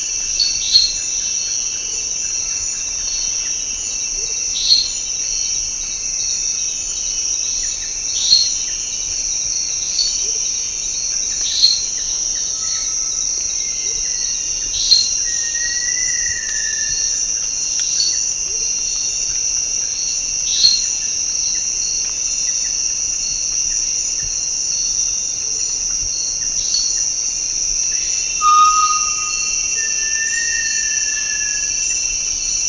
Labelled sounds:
Grey Tinamou (Tinamus tao)
- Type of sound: call